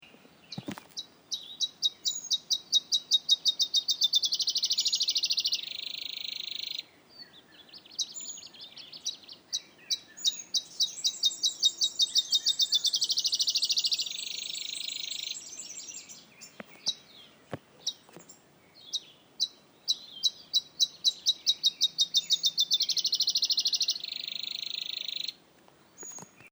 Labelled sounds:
Knysna Warbler (Bradypterus sylvaticus)
- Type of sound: song
- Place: Howick (near Hilton), Indlovu DC, KwaZulu-Natal, South Africa
- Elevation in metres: 1100
- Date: 2015-10-18 07:23
- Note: No filtering of recording. This individual is significantly outside of it's known range, having been recorded first in 2014